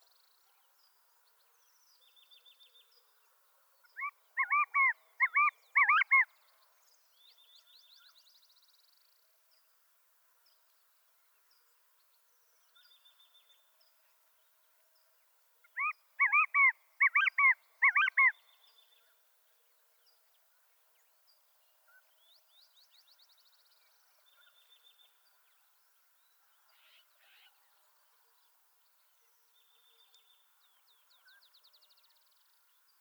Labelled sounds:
California Quail (Callipepla californica)
- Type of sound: song